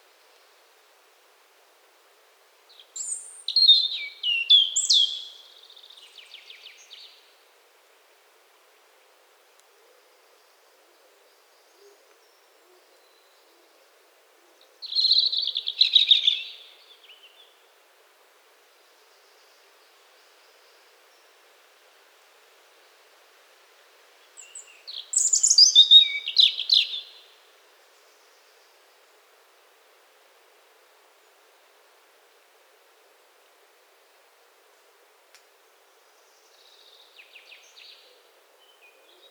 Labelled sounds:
European Robin (Erithacus rubecula)
- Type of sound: song